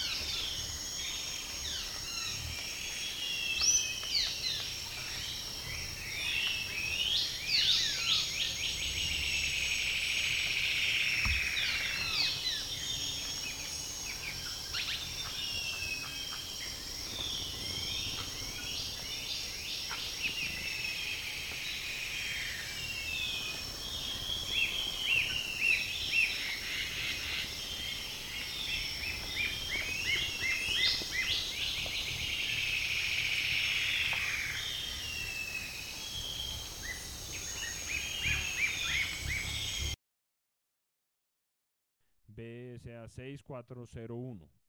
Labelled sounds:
White-flanked Antwren (Myrmotherula axillaris)